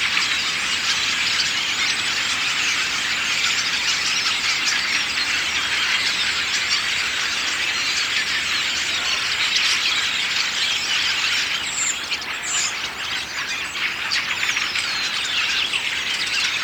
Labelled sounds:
Fieldfare (Turdus pilaris)